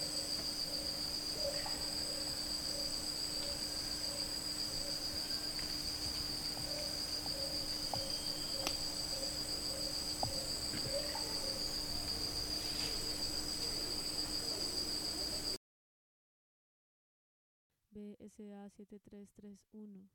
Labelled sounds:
Scarlet-crowned Barbet (Capito aurovirens)